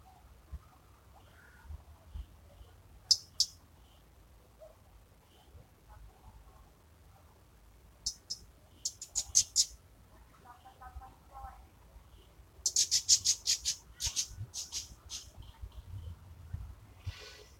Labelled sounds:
Tickell's Blue Flycatcher (Cyornis tickelliae)
- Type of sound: call